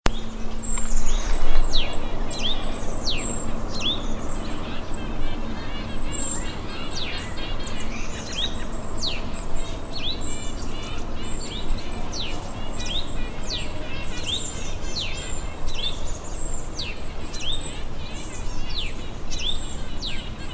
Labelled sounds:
Hutton's Vireo (Vireo huttoni)
- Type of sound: song
- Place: Rocky Point Bird Observatory, Metchosin, Vancouver Island, BC, Canada
- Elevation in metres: 10
- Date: 2012-09-14 08:12
- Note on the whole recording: interesting song, alternating upslurred and downslurred phrases. Recorded on a Marantz PMD661 recorder using a Sennheiser ME66 microphone